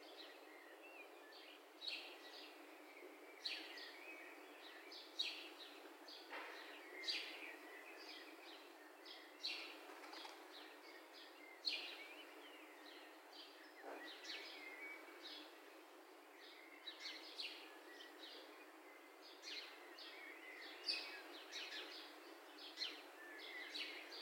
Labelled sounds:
House Sparrow (Passer domesticus)